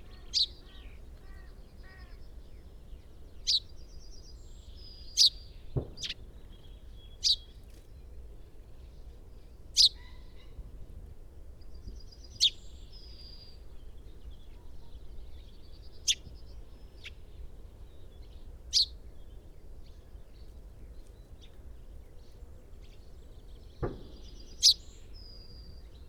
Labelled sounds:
Eurasian Tree Sparrow (Passer montanus)
- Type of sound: call